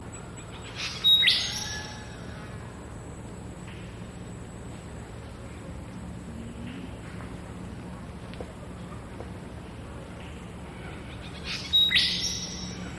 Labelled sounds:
White-bellied Thicket Fantail (Rhipidura leucothorax)
- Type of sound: song
- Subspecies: leucothorax
- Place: Amamapare, Freeport, Papua, Indonesia
- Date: 2002-04-18 07:55